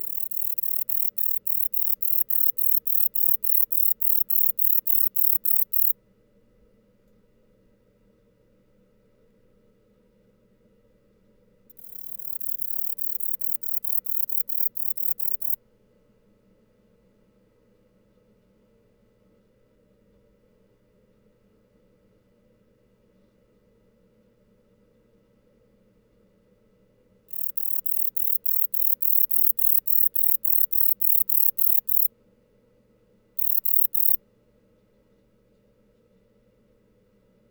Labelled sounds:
Bicolorana bicolor
- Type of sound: calling song